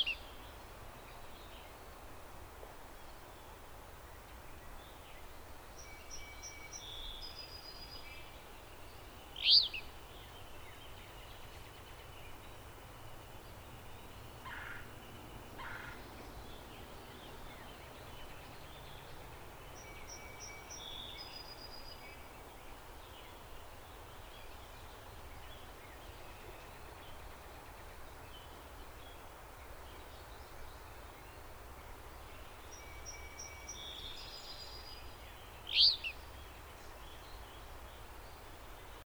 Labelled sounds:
Alder Flycatcher (Empidonax alnorum)
- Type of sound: call